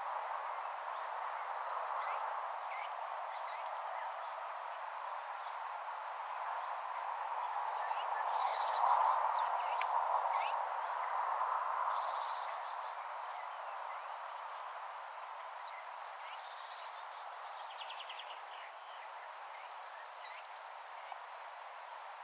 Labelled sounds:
Eurasian Blue Tit (Cyanistes caeruleus)
- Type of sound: call